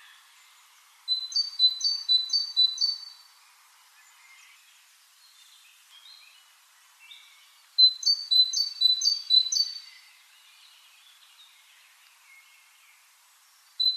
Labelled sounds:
Great Tit (Parus major)
- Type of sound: song